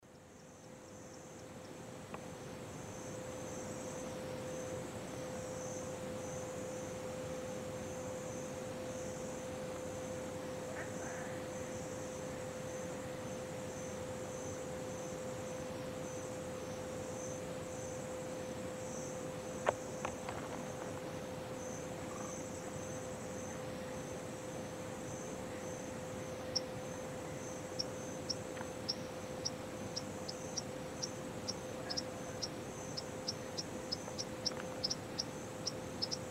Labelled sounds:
Dendropsophus rossalleni
- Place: Amazonas, Benjamin Constant, Brazil
- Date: 1989-12-15 22:33
- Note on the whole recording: ID by Hoogmoed: Hyla rossalleni